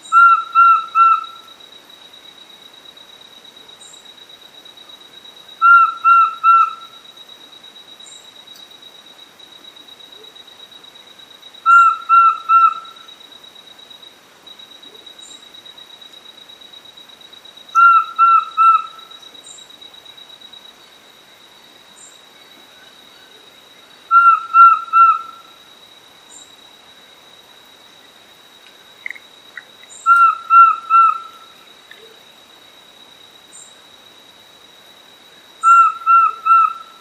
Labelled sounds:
East Brazilian Pygmy Owl (Glaucidium minutissimum)
- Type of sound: song